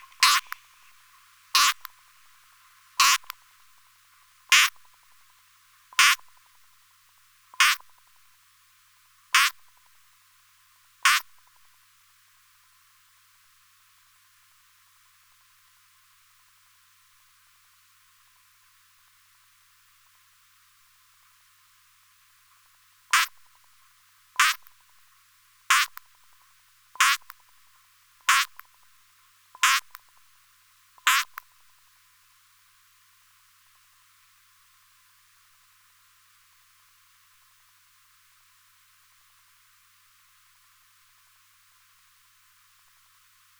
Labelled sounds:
More-modest Plump Bush-cricket (Isophya modestior)
- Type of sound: calling song
- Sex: male
- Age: adult
- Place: Niederösterreich, Eichkogl near Mödling, Austria
- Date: 1999-07-05 23:00
- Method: studio recording
- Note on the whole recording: Filename: ismo9912.wav; tape no.: S1/1999B